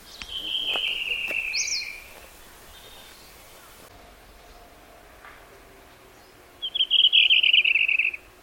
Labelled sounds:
Himalayan Bluetail (Tarsiger rufilatus)
- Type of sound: song
- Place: Beishan National Forest Park, Haidong, Qinghai, China
- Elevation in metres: 3200
- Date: 2014-07-01 10:00